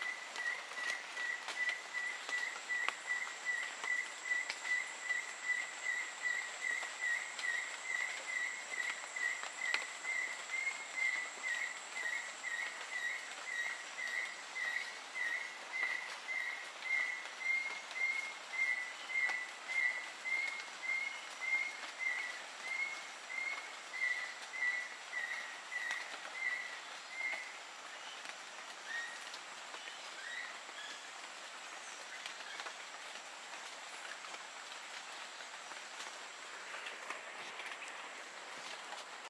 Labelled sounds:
Black-crowned Antpitta (Pittasoma michleri)
- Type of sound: song